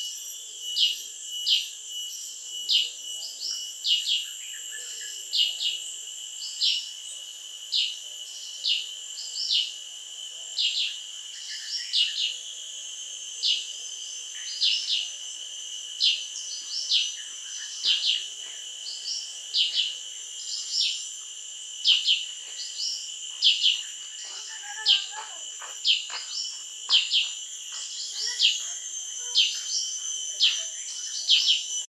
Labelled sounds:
Black-headed Bulbul (Brachypodius melanocephalos)
- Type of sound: call